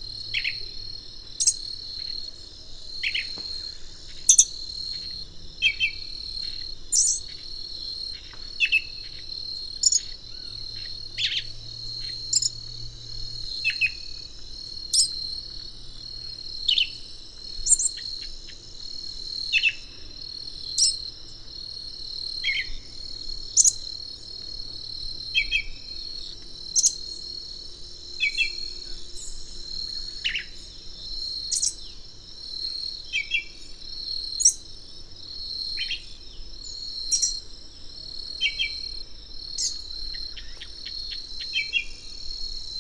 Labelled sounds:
Black-hooded Thrush (Turdus olivater)
- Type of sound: song